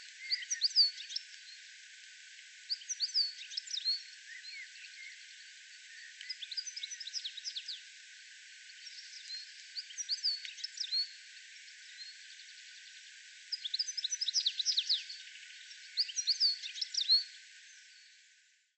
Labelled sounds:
European Goldfinch (Carduelis carduelis)
- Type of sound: song
- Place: Gothenburg, Mölndal Municipality, Västra Götaland County, Sweden
- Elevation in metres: 80
- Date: 2022-04-19 09:00